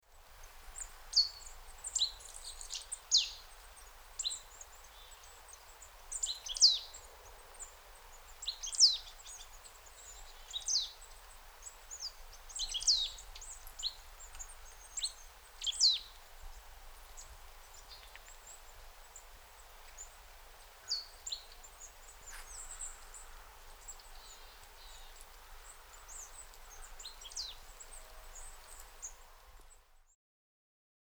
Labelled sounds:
Marsh Tit (Poecile palustris)
- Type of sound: call
- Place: Gmina Lipowiec Kościelny, mławski, mazowieckie, Poland
- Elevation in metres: 160
- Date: 2017-02-01 11:00